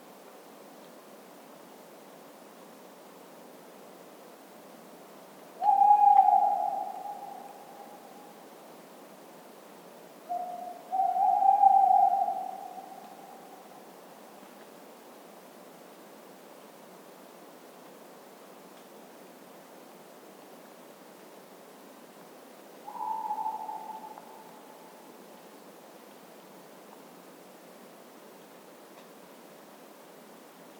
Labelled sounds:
Tawny Owl (Strix aluco)
- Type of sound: song